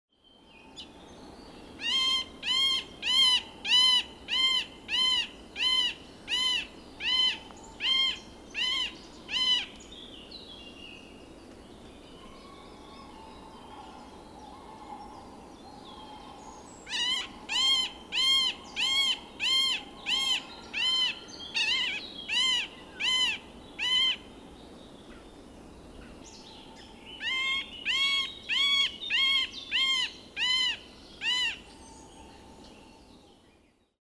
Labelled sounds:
Middle Spotted Woodpecker (Dendrocoptes medius)
- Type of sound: call
- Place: Bokiny, Podlaskie Voivodeship, Poland
- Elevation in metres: 120
- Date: 2024-04-11 08:00